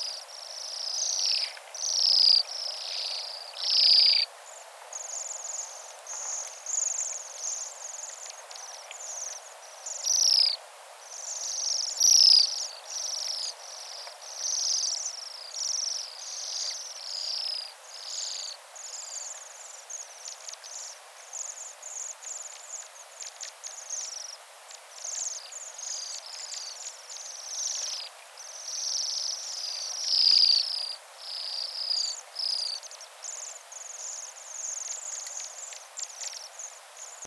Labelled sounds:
Bohemian Waxwing (Bombycilla garrulus)
- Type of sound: call